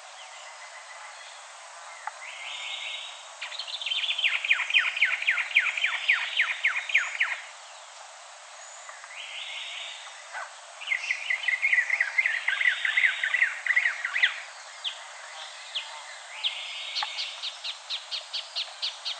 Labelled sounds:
Brown-crowned Tchagra (Tchagra australis)
- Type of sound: song